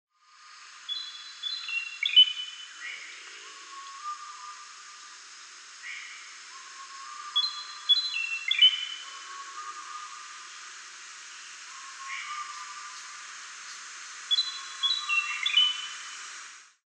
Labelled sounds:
Andaman Bulbul (Brachypodius fuscoflavescens)
- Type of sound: song
- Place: Road to Chidya Tapu, South Andaman County, Andaman and Nicobar Islands, India
- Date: 2017-04-21 16:00